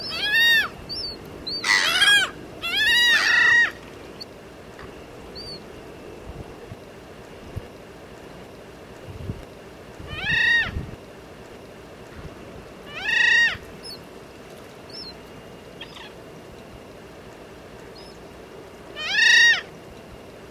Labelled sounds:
Grey Gull (Leucophaeus modestus)
- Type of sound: call
- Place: Ecuasal, Salinas, Santa Elena, Ecuador
- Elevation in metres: 0
- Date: 2011-08-27 10:00
- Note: Recorded with a Canon 7D camera in video mode!